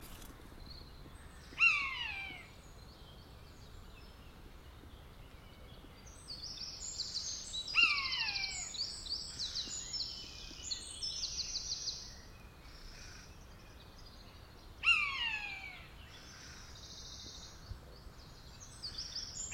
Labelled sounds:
Common Buzzard (Buteo buteo)
- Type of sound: call
- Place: Quinçay, Vienne, Nouvelle-Aquitaine, France
- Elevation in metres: 130
- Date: 2017-06-10 07:30
- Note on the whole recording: Mixed forest. Perched approximately 50 meters away from its nest (with 2 nestlings)